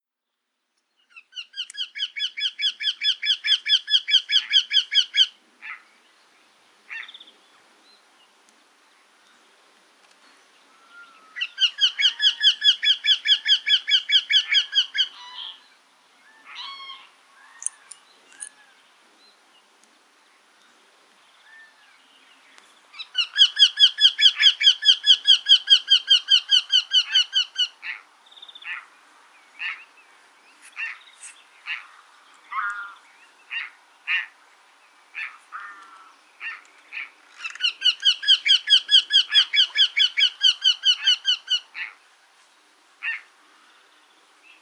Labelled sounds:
Eurasian Wryneck (Jynx torquilla)
- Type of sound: song
- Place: Den Hoorn Texel, Texel, Noord-Holland, Netherlands
- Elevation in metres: 0
- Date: 2019-05-11 07:39